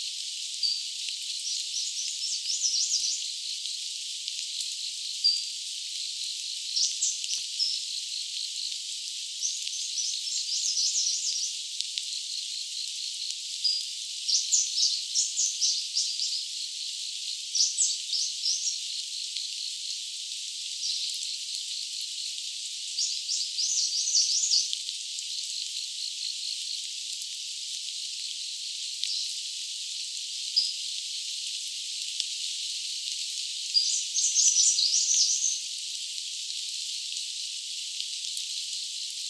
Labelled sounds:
Sakhalin Leaf Warbler (Phylloscopus borealoides)
- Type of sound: call
- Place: Zhanjiang Shi, Guangdong Sheng, China
- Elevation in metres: 30
- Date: 2018-11-28 08:00
- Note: series of calls of same bird as in XC446408, a bird seen as Pale-legged/Sakhalin Leaf Warbler; based on lower tone call (5 KHz instead of 6 kHz) tentatively identified as Sakhalin Leaf Warbler; the song heard in between the single note calls is of Hartert's Leaf Warbler,; recorded with a mobile phone